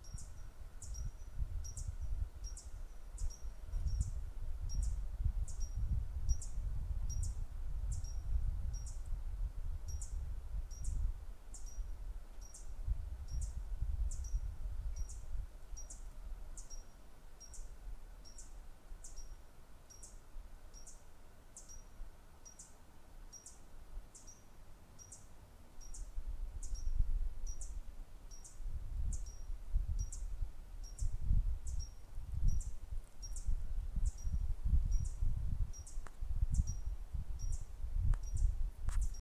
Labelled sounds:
Lesser Violetear (Colibri cyanotus)
- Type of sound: song